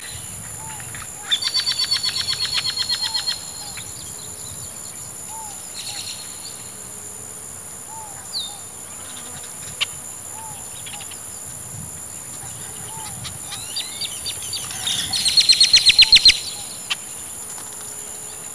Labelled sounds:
Great-tailed Grackle (Quiscalus mexicanus)
- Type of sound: ID certainty 100%. (Archiv. tape 104 side B track 58 seq. A)